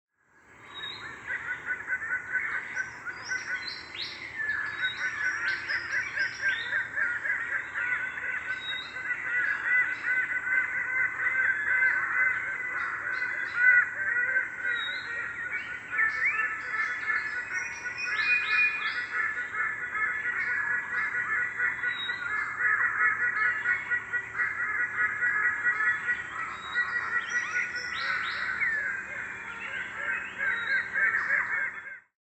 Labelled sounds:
White-bellied Sea Eagle (Haliaeetus leucogaster)
- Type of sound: call
- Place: Kuala Selangor, Selangor, Malaysia
- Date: 2014-06-08 10:00